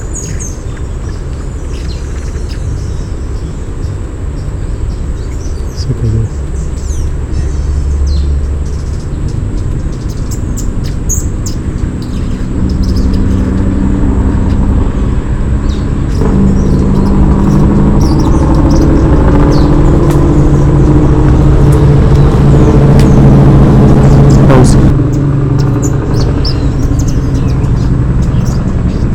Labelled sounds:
Scaly-breasted Hummingbird (Phaeochroa cuvierii)
- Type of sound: song